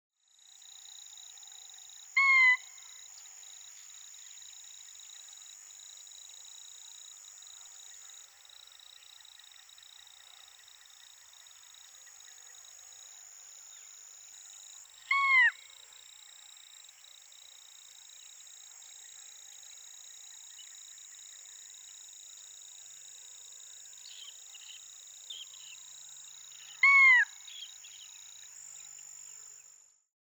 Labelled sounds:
Willet (Tringa semipalmata)
- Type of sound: call
- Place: Black Point Wildlife Drive, Merritt Island NWR, Florida, United States
- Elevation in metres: 0
- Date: 2013-11-22 08:53